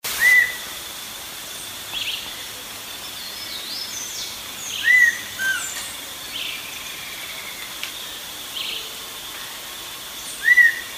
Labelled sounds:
Large-headed Flatbill (Ramphotrigon megacephalum)
- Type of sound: call
- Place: Parque Provincial Cruce Caballero, San Pedro, Misiones, Argentina
- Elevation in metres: 650
- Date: 2016-12-15 07:30
- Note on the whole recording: About 30ft up in a tree overhanging a road through secondary forest mixed with bamboo. Amplified and 96hz high pass filter with Audacity